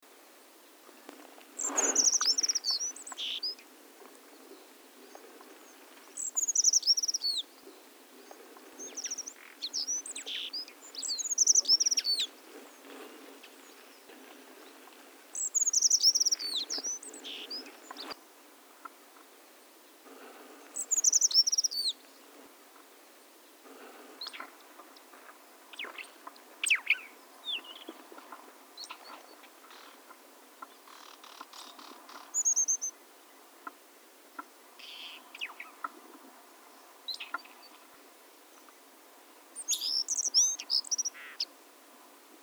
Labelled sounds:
Kozlov's Accentor (Prunella koslowi)
- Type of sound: song
- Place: Gobi Gurvansaikhan National Park, Khankhongor, Umnugovi, Mongolia
- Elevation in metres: 2300
- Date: 2013-05-11 08:00